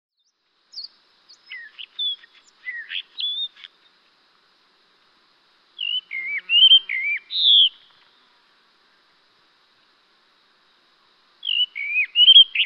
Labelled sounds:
Blue-capped Rock Thrush (Monticola cinclorhyncha)
- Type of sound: song
- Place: NW of Pangot, Uttarakhand, India
- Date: 2019-04-13 09:00